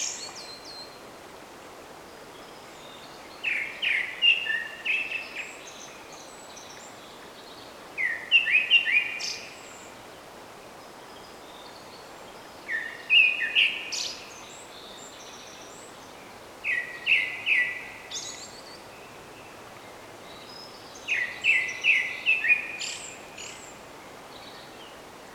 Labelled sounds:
Grey-backed Thrush (Turdus hortulorum)
- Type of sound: song